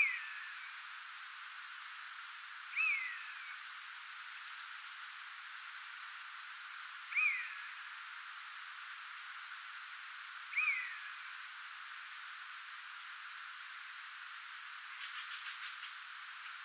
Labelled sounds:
Eurasian Jay (Garrulus glandarius)
- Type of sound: call